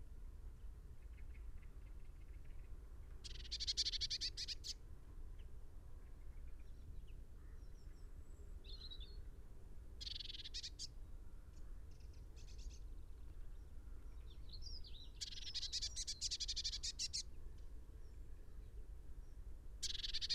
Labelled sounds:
Eurasian Blue Tit (Cyanistes caeruleus)
- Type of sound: call